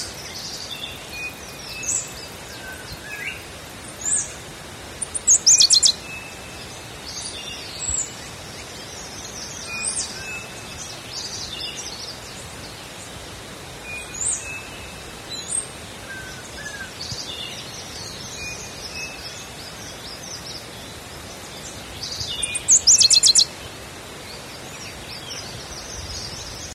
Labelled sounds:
Pale-headed Brushfinch (Atlapetes pallidiceps)
- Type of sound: song